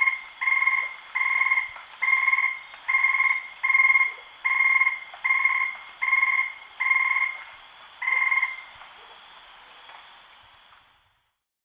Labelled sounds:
Tatama Tapaculo (Scytalopus alvarezlopezi)
- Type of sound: song